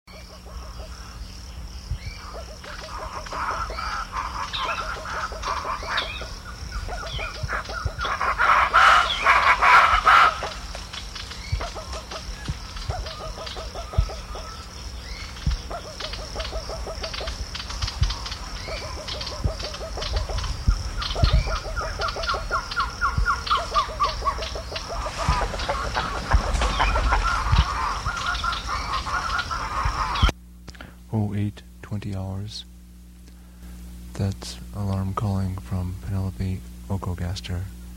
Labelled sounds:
Chestnut-bellied Guan (Penelope ochrogaster)
- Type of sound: alarm call
- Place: Fazenda Santa Teresa, Rio Pixiam, MT, Brazil
- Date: 2002-06-07 8:20
- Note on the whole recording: soft alarm calls